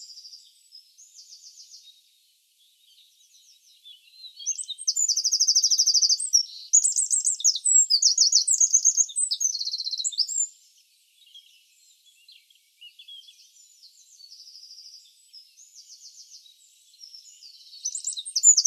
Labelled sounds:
Eurasian Wren (Troglodytes troglodytes)
- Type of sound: song